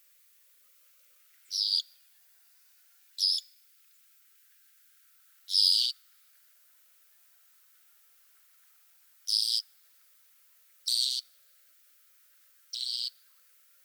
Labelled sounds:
Loggerhead Shrike (Lanius ludovicianus)
- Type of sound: song